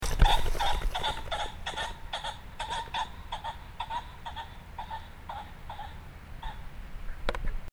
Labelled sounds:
Common Pheasant (Phasianus colchicus)
- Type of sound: flight call
- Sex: male
- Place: Great Britain (near Ridlington), Rutland, England, United Kingdom
- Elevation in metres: 110
- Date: 2019-11-30 09:00
- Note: Call by male when flushed from edge of field